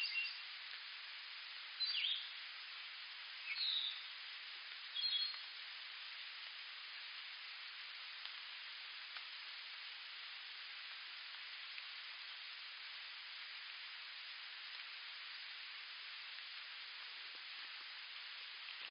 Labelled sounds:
Andean Solitaire (Myadestes ralloides)